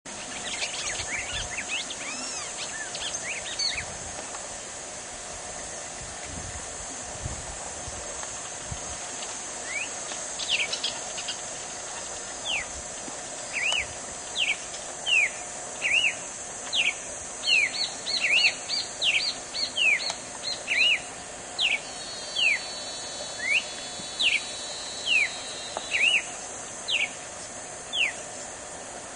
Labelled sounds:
Red-crested Cardinal (Paroaria coronata)
- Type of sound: duet, song
- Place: 09001 Coqueiro - São Lourenço do Sul, Rio Grande do Sul, Brazil
- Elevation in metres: 100
- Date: 2006-04-09 14:10